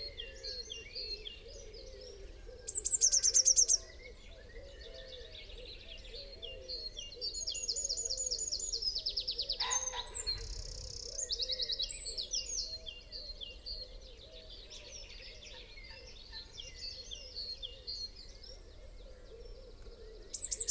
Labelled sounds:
Eurasian Blue Tit (Cyanistes caeruleus)
- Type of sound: call